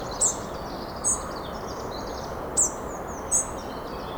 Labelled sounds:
Spotted Flycatcher (Muscicapa striata)
- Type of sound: song
- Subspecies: striata
- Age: adult
- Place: Kloosterbos, Wachtebeke, Belgium
- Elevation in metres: 20
- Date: 2021-06-08 06:38
- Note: 2 birds singing (background sp. supposedly Eurasian Blackcap and Blue Tit)